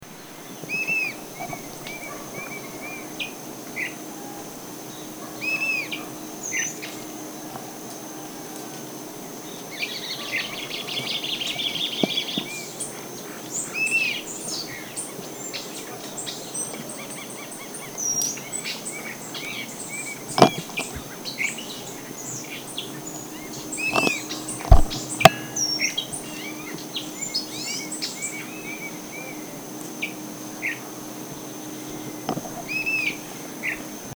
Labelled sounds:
Yellow-crowned Tyrannulet (Tyrannulus elatus)
- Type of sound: song
- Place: São Miguel do Guamá, Pará, Brazil
- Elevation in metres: 10
- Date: 2012-11-15 06:30
- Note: FNJV 29994 - Casa da Floresta